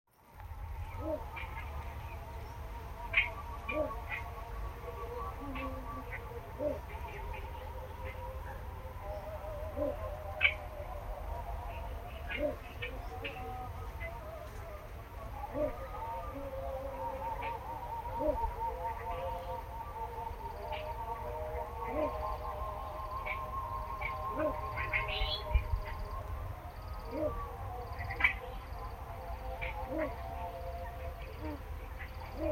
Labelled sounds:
Little Bittern (Ixobrychus minutus)
- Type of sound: song
- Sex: male
- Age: adult
- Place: Narkara wetland, Budgam, Kashmir, India
- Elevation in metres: 1585
- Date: 2021-06-08 13:15
- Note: Bird hidden in thick reeds